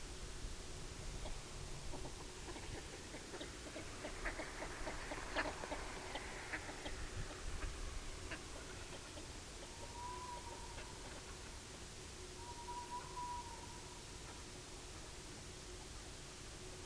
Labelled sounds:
Northern Shoveler (Spatula clypeata)
- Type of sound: nocturnal flight call
- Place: Preux-au-Bois, Nord, Hauts-de-France, France
- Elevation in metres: 150
- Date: 2020-03-03 00:03